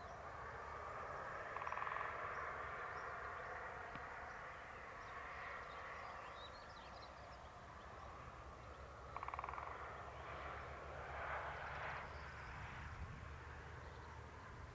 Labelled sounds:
Great Spotted Woodpecker (Dendrocopos major)
- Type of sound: drumming